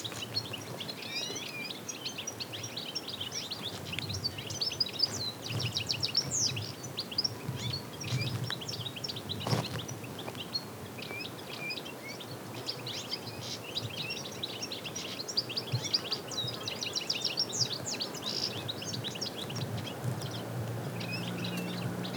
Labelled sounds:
European Goldfinch (Carduelis carduelis)
- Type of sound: song
- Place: Conceição de Tavira, Tavira, Faro, Portugal
- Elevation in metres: 90
- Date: 2019-03-02 14:19